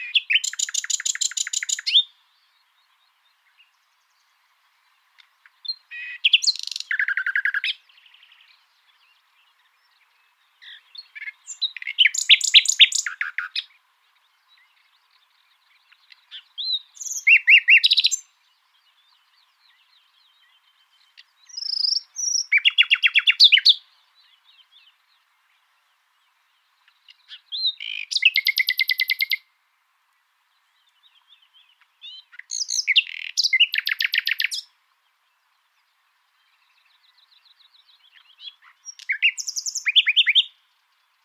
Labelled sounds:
Common Nightingale (Luscinia megarhynchos)
- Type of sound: song